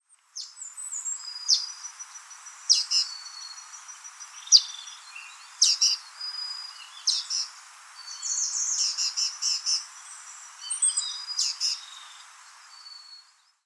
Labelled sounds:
Rufescent Prinia (Prinia rufescens)
- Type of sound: call
- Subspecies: extrema
- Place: Gohtong Jaya, Pahang, Malaysia
- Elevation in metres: 950
- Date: 2023-11-08 09:00